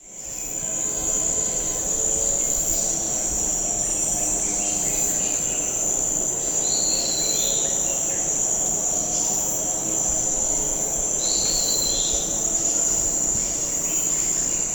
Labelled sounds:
Grey-headed Canary-flycatcher (Culicicapa ceylonensis)
- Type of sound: song
- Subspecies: antioxantha
- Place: Siberut Selatan, Kabupaten Kepulauan Mentawai, Sumatera Barat, Indonesia
- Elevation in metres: 30
- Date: 2018-03-07 08:41
- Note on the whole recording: unknown 5-note song of clear whistles on three pitches. Unseen bird. Identified by James Eaton